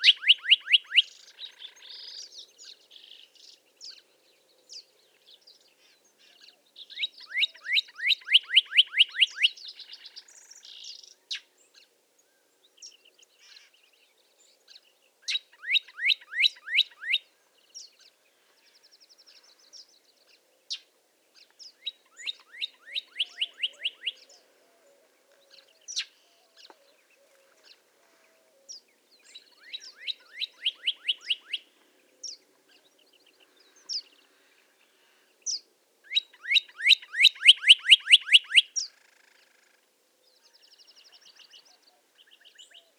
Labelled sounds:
Pyrrhuloxia (Cardinalis sinuatus)
- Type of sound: song